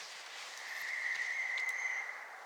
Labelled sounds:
Western Barn Owl (Tyto alba)
- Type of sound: flight call
- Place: Fontenay-Saint-Père, Yvelines, Île-de-France, France
- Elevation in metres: 90
- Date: 2020-03-14 20:30